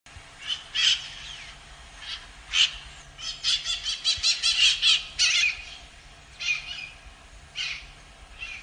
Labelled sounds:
Mitred Parakeet (Psittacara mitratus)
- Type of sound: call, flight call
- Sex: female, male
- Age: adult
- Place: Quebrada San Lorenzo (near Salta), Capital, Salta, Argentina
- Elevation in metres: 1500
- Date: 1998-09-24 10:30
- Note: Calls and flight calls of a small parakeet group